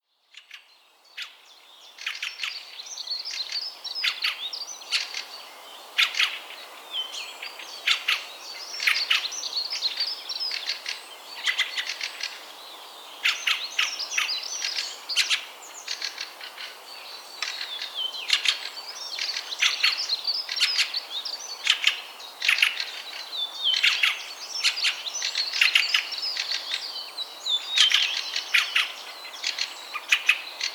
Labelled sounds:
Fieldfare (Turdus pilaris)
- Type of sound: call
- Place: Levanger, Levanger, Nord-Trøndelag, Norway
- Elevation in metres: 20
- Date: 2015-04-27 07:00